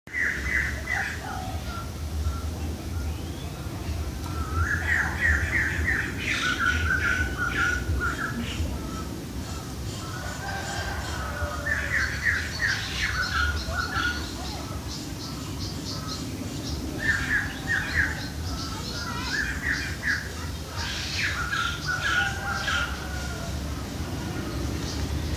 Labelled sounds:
White-crested Laughingthrush (Garrulax leucolophus)
- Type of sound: song
- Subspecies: diardi
- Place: Tambon Sai Ma, Amphoe Mueang Nonthaburi, Chang Wat Nonthaburi, Thailand
- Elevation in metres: 10
- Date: 2017-12-30 9:00